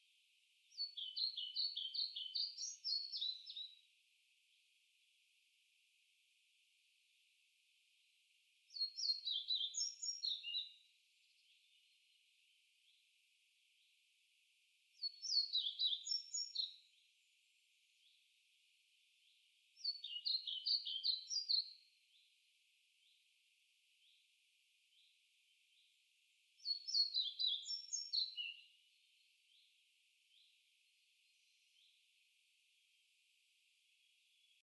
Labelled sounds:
European Pied Flycatcher (Ficedula hypoleuca)
- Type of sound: song